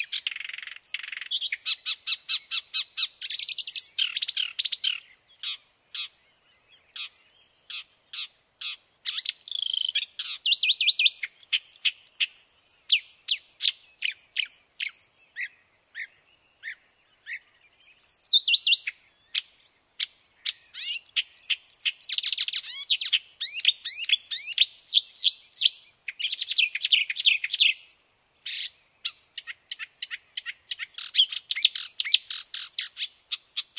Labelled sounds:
Marsh Warbler (Acrocephalus palustris)